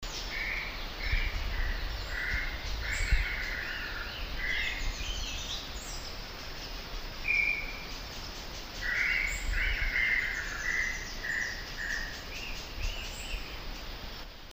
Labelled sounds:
Tataupa Tinamou (Crypturellus tataupa)
- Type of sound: song
- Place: RPPN Prima Luna, Nova Trento, Santa Catarina, Brazil
- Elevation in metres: 550
- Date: 2010-02-11 07:15